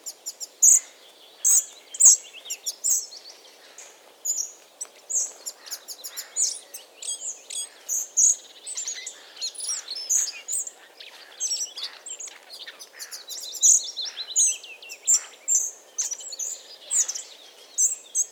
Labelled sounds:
Spotted Flycatcher (Muscicapa striata)
- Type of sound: song